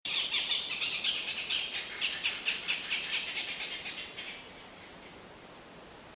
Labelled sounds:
Seychelles Bulbul (Hypsipetes crassirostris)
- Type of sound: call, calls in flock
- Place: hrs Seychelles Morne Seychelles National Park, Mahe, Seychelles
- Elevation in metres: 700
- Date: 2012-04-20 12:07